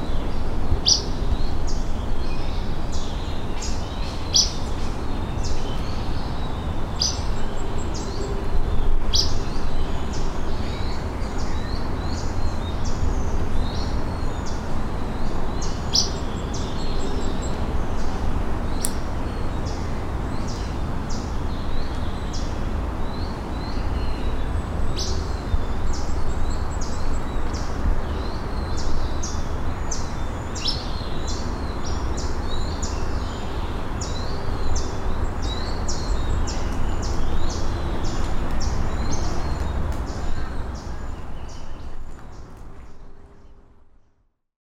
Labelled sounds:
Brown-capped Tyrannulet (Ornithion brunneicapillus)
- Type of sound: song